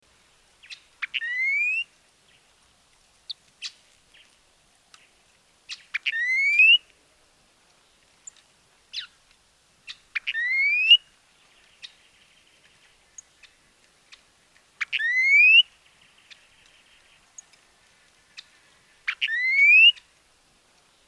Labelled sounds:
Somali Bunting (Emberiza poliopleura)
- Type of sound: call
- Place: Awash National Park, Ethiopia
- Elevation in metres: 1000
- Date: 2014-12-25 10:30
- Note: calls from the same bird as in XC266842, in response to playback